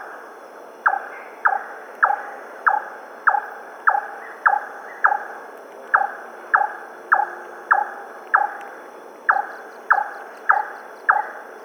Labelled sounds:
Large-tailed Nightjar (Caprimulgus macrurus)
- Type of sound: song